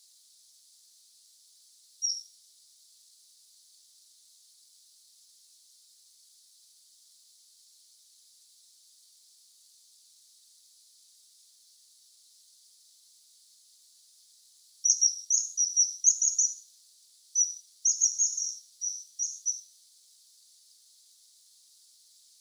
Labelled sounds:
Common Kingfisher (Alcedo atthis)
- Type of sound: flight call